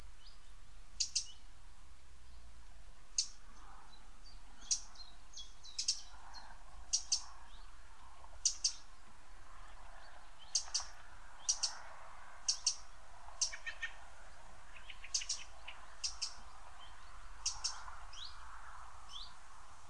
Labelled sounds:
Eurasian Wren (Troglodytes troglodytes)
- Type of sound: call
- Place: Miszkowice (near Bukówka), Kamienna Góra County, Lower Silesian Voivodeship, Poland
- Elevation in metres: 550
- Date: 2020-10-10 7:20